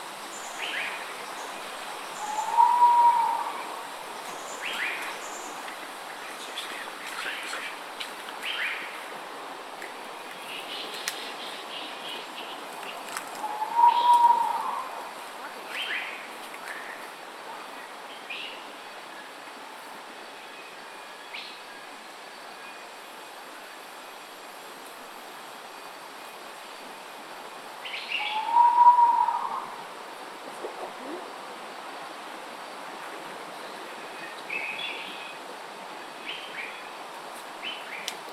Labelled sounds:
Coral-billed Ground Cuckoo (Carpococcyx renauldi)
- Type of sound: song